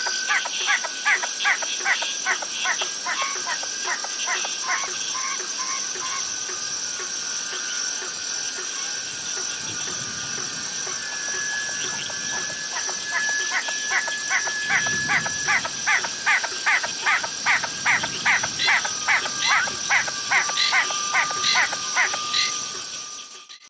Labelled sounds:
Giant Snipe (Gallinago undulata)
- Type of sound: song